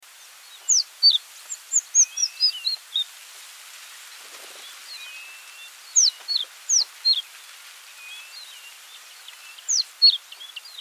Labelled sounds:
Short-winged Cisticola (Cisticola brachypterus)
- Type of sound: song
- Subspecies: katonae
- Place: Arusha National Park, road to Momela Lakes, Arumeru, Arusha Region, Tanzania
- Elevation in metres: 1500
- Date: 2017-11-09 09:52
- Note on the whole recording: Singing on top of small bush in mostly grassland habitat